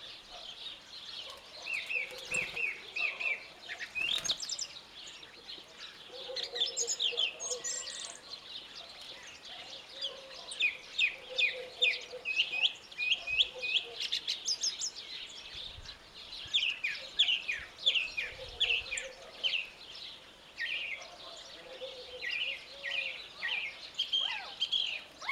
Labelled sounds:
Song Thrush (Turdus philomelos)
- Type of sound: song